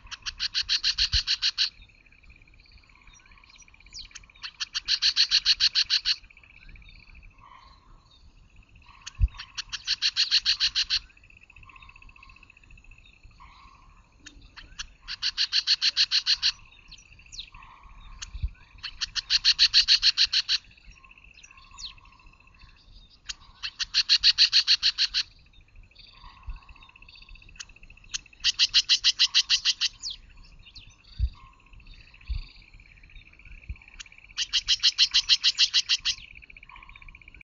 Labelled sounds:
Lesser Grass Finch (Emberizoides ypiranganus)
- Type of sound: song